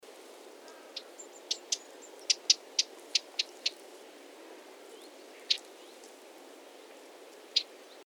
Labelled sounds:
Common Whitethroat (Curruca communis)
- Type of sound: begging call, call, hatchling or nestling
- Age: juvenile, nestling
- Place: Gebrande Kamp, Milsbeek, Netherlands
- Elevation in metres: 10
- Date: 2020-07-25 09:02
- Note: juvenile bird